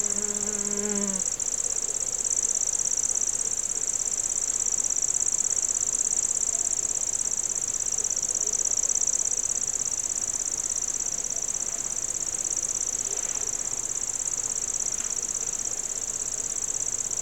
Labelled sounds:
Lanceolated Warbler (Locustella lanceolata)
- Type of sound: song